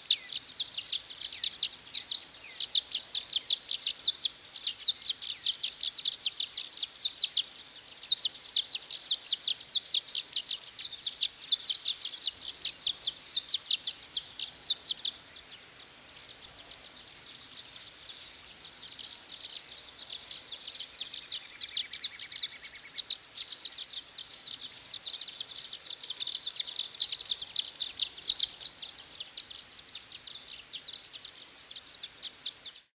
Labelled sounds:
Violet-green Swallow (Tachycineta thalassina)
- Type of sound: song